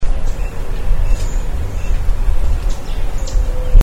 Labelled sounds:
Red-billed Emerald (Chlorostilbon gibsoni)
- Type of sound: call
- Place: Colombia Albania (Guajira), Colombia
- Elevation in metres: 400
- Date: 2005-07-05 08:00